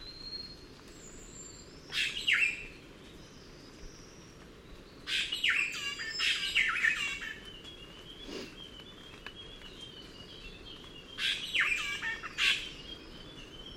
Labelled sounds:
Malia (Malia grata)
- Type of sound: call